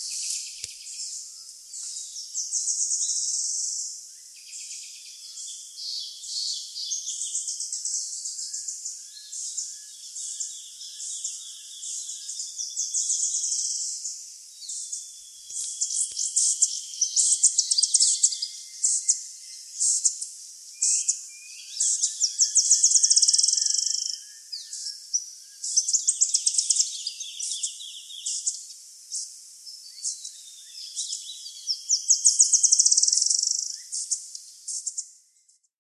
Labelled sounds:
Chestnut-shouldered Antwren (Euchrepomis humeralis)
- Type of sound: song